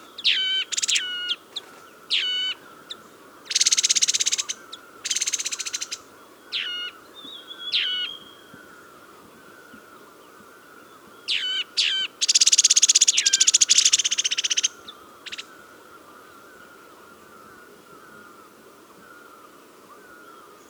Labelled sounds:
White-breasted Parrotbill (Psittiparus ruficeps)
- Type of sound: call